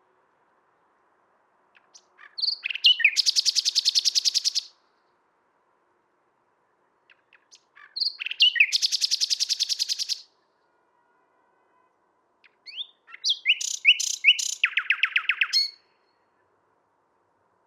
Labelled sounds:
Common Nightingale (Luscinia megarhynchos)
- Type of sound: song